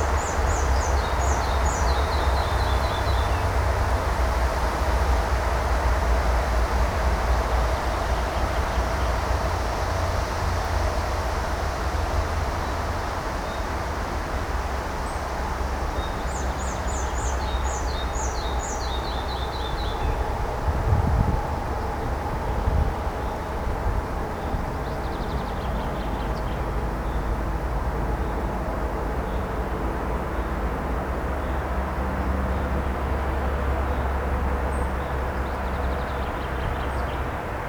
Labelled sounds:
Red-breasted Flycatcher (Ficedula parva)
- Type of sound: song